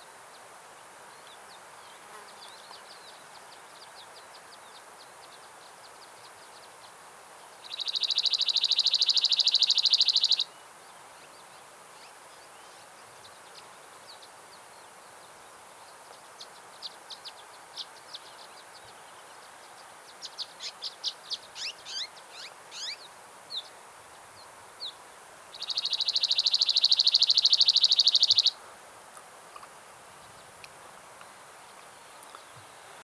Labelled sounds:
Chipping Sparrow (Spizella passerina)
- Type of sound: song